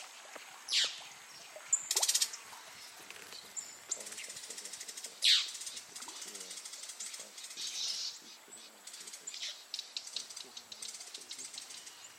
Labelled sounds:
Green Kingfisher (Chloroceryle americana)
- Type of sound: call
- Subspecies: hachisukai
- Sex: male
- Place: Arroyo Mentidero y Rio Cuchujaqui, Sonora, Mexico
- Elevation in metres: 240
- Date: 2013-12-13 10:30
- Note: Male giving apparent scolding call twice. A third call can be faintly heard at the end, followed by ticking, as he flies away down the river. Possibly investigating birds attracted to imitated Ferruginous Pygmy-Owl call. Human voices in the latter ~2/3 of recording